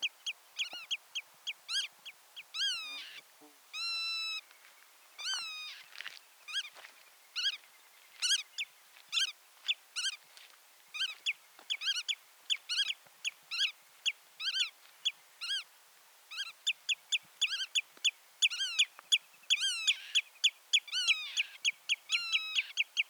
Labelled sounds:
Black-tailed Godwit (Limosa limosa)